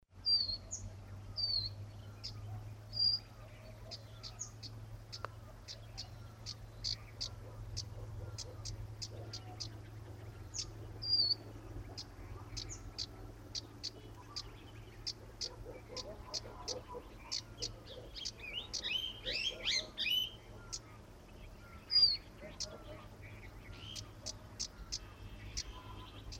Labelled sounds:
Aberrant Bush Warbler (Horornis flavolivaceus)
- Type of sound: call
- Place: Chaafi, Nainital, Uttarakhand, India
- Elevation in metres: 1300
- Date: 2016-12-01 08:42